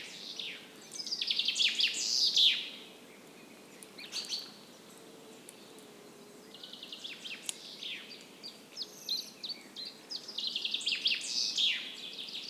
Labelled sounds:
Common Chaffinch (Fringilla coelebs)
- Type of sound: song